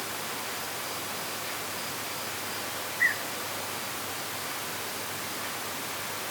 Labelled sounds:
Little Bittern (Ixobrychus minutus)
- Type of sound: flight call
- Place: Santa Maria, Mato Santo Espírito(near Tavira), Tavira, Faro, Portugal
- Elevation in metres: 30
- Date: 2019-08-29 02:23
- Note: NFC Remote station (records made during the night to detect nocturnal migrant birds) Recorder: Zoom H1n Recording format - MP3 320Kbits (Stéreo) Sound analysis software: I use Audacity to extract and edit calls. Record Time: 00:51 at 05:30